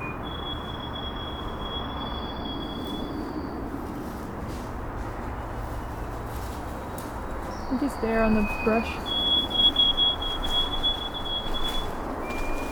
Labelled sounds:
White-throated Sparrow (Zonotrichia albicollis)
- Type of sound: song